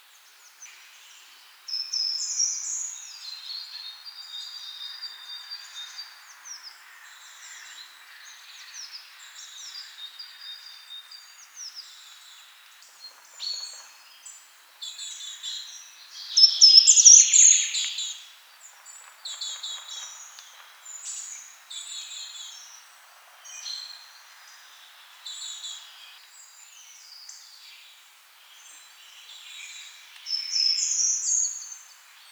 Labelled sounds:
Eurasian Treecreeper (Certhia familiaris)
- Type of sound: song